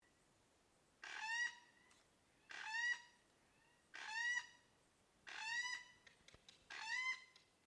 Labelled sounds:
Plate-billed Mountain Toucan (Andigena laminirostris)
- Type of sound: call
- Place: Bellavista-Mindo road, Pichincha, Ecuador
- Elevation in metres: 2
- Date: 2008-02-12